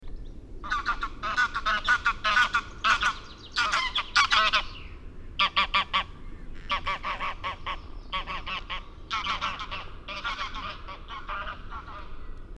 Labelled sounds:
Greylag Goose (Anser anser)
- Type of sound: call
- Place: Dune reserve near Castricum, Noord-Holland, Netherlands
- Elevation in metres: 0
- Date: 2009-04-22 19:07
- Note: Two birds seen